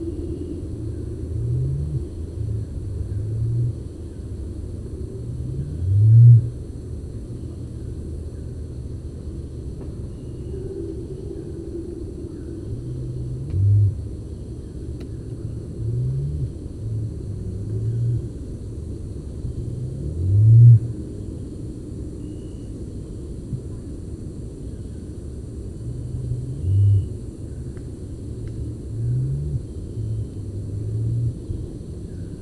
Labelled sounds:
Great Curassow (Crax rubra)
- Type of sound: booming